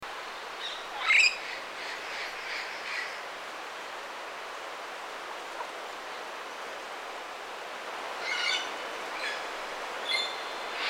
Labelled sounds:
Lilac-crowned Amazon (Amazona finschi)
- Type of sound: call
- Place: Barranca El Choncho, Jalisco, Mexico
- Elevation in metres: 340
- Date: 2015-04-03 10:05
- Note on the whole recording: Calling from perch